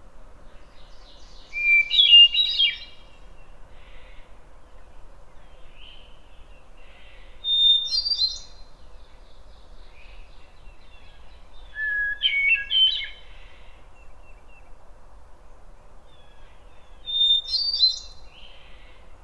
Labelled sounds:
Hermit Thrush (Catharus guttatus)
- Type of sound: song